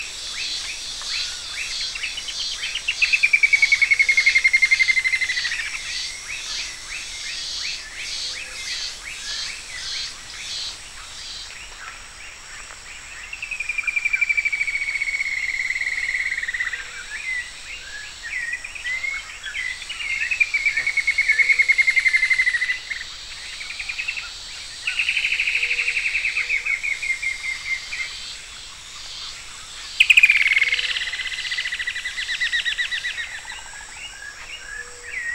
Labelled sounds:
Straight-billed Woodcreeper (Dendroplex picus)
- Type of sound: song
- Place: Boca de Macareo, Delta Amac, Venezuela
- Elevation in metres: 20
- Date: 2003-08-03 18:00
- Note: ID certainty 100%. (Archiv. tape 175 side B track 20 seq. C)